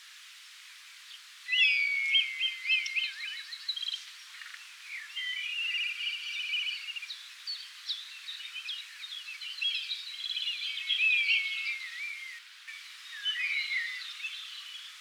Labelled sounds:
Red Kite (Milvus milvus)
- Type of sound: call